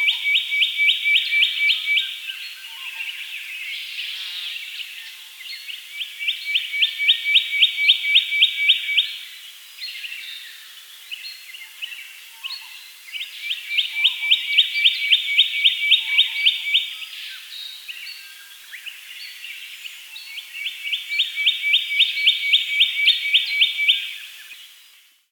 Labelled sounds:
Spotted Quail-thrush (Cinclosoma punctatum)
- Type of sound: song